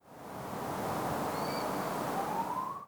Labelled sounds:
Little Grebe (Tachybaptus ruficollis)
- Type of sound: nocturnal flight call
- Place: Monument A Georges Brugmann (near Jette), Bruxelles, Belgium
- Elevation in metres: 40
- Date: 2020-04-03 00:15
- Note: NFC-recording. Editing: amplify +20db